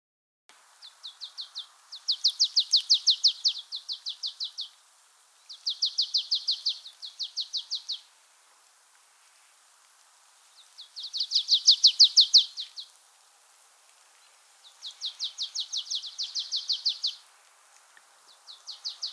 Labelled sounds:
Marsh Tit (Poecile palustris)
- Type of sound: counter song, song
- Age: adult
- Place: Egelsee S near Hofstetten, Landsberg/Lech, Oberbayern, Bayern, Germany
- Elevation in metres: 650
- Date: 2020-01-24 10:26
- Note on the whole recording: two Marsh Tits in the big willows sing chattering strophes (Klapperstrophen)